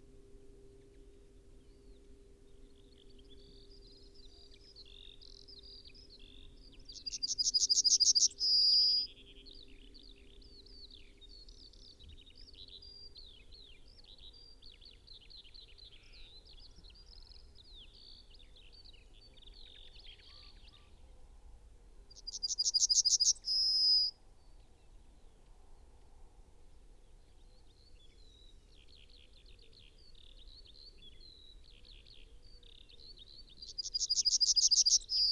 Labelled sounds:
Yellowhammer (Emberiza citrinella)
- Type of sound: song